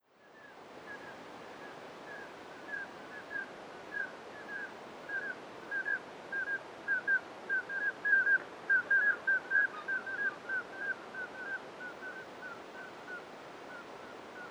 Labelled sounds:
Common Scoter (Melanitta nigra)
- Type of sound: flight call, nocturnal flight call
- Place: Suureranna, Hiiumaa vald, Hiiu County, Estonia
- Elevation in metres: 10
- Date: 2022-05-04 23:30
- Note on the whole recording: Several flocks. HPF LPF NR